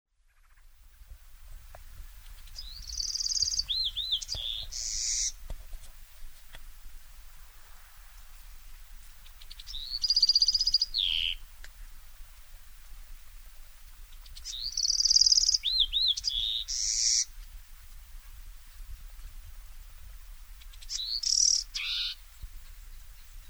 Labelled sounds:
Grass Wren (Cistothorus platensis)
- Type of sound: song
- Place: Colombia Bogota, Quebrada la Vieja, Colombia
- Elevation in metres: 2900
- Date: 2002-12-12 06:00